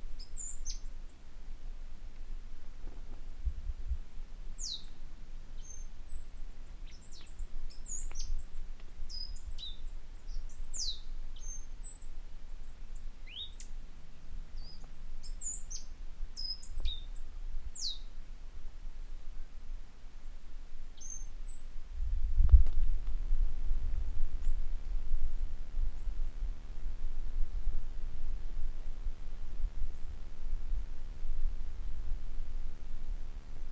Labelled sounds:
Grey-browed Brushfinch (Arremon assimilis)
- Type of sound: song